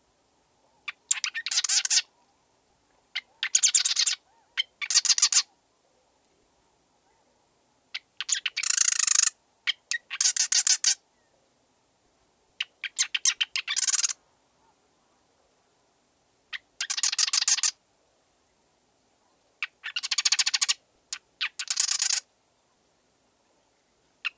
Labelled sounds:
Marsh Wren (Cistothorus palustris)
- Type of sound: song